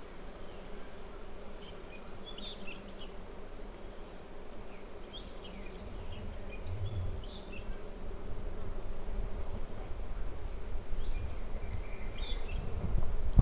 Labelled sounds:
Green-chinned Euphonia (Euphonia chalybea)
- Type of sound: song